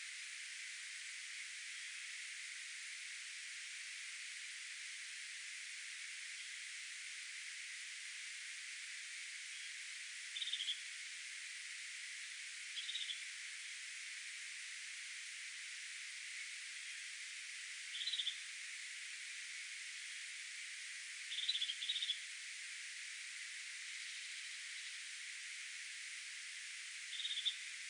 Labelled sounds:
European Crested Tit (Lophophanes cristatus)
- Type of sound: song